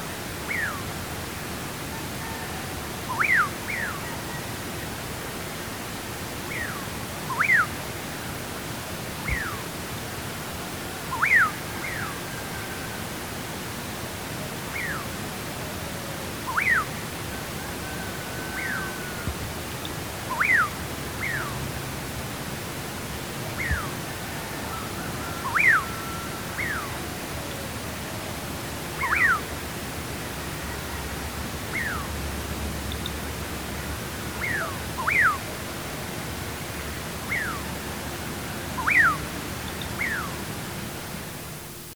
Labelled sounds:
Pauraque (Nyctidromus albicollis)
- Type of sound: song